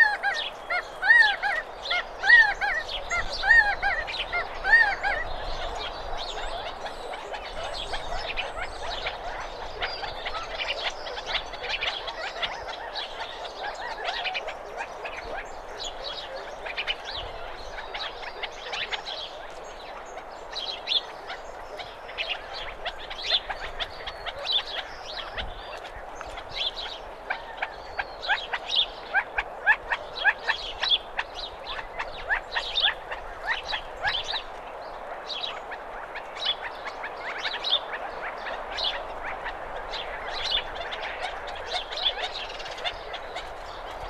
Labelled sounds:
Gambel's Quail (Callipepla gambelii)